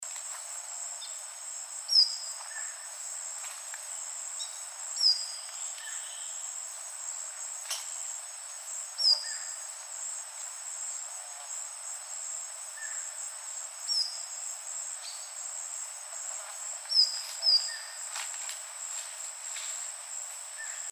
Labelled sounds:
Blue-backed Tanager (Cyanicterus cyanicterus)
- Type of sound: song
- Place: Almeirim/Pará, Brazil
- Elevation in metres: 80
- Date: 2011-07-20 17:30